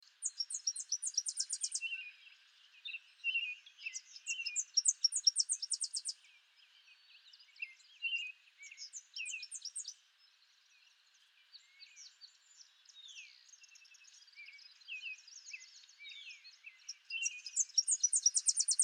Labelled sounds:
Tennessee Warbler (Leiothlypis peregrina)
- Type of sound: song
- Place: Tawas Point State Park (near East Tawas), Iosco County, Michigan, United States
- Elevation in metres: 180
- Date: 2023-05-18 06:52